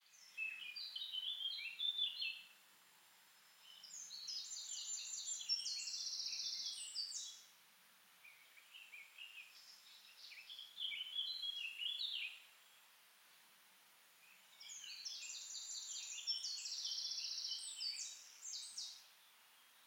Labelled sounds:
Eurasian Blackcap (Sylvia atricapilla)
- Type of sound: song
- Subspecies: atricapilla
- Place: Prodon, Grilly, Ain, France
- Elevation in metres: 480
- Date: 2015-07-05 08:00